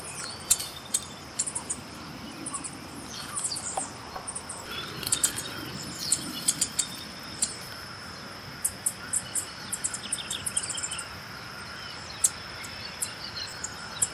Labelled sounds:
Hooded Tanager (Nemosia pileata)
- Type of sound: song
- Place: Setor Samambaia, mata seca, perto da UFG-Agronomia, Goiânia-Goiás, Brazil
- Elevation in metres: 750
- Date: 2019-12-06 6:36